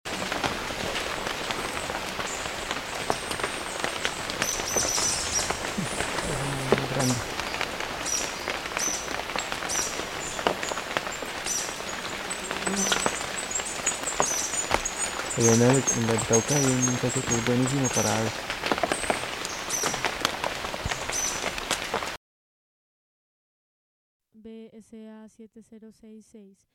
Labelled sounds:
Rufous-breasted Flycatcher (Leptopogon rufipectus)
- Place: PNN Cueva de los Guácharos, Colombia
- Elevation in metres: 1810
- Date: 2001-01-11